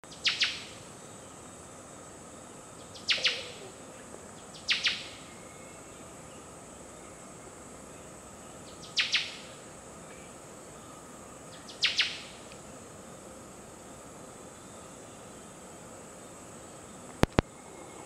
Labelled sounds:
Maroon-breasted Philentoma (Philentoma velata)
- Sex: male
- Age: adult
- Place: Mersing, Johor, Malaysia
- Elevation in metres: 0
- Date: 2020-07-13 09:30